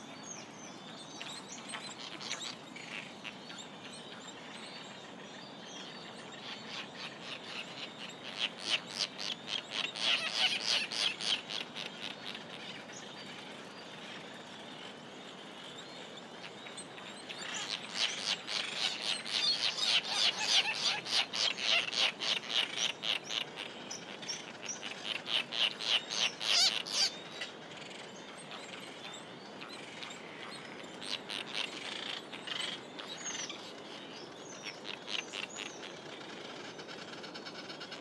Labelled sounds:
White Tern (Gygis alba)
- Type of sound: call